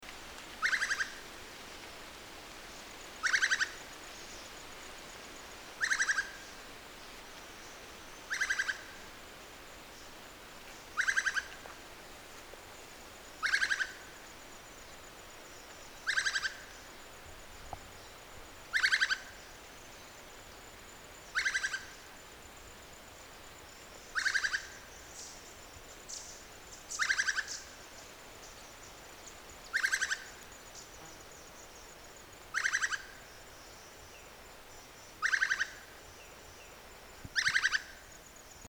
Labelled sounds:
Great Slaty Woodpecker (Mulleripicus pulverulentus)
- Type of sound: song
- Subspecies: harterti
- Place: Andong Bor Community Forest, Oddar Meanchey Province, Cambodia
- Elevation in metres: 60
- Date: 2010-11-06 18:45